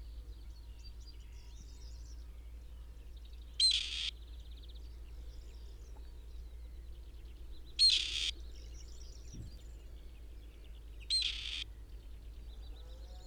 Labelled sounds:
Grey Partridge (Perdix perdix)